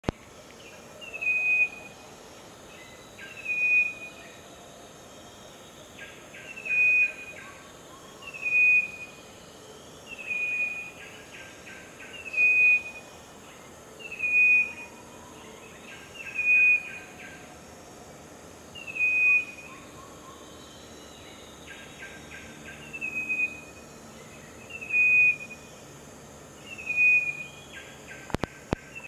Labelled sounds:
Striped Wren-Babbler (Kenopia striata)
- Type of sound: call
- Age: adult
- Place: Lenggor Forest, Johor, Malaysia
- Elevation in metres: 50
- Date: 2019-06-09 08:30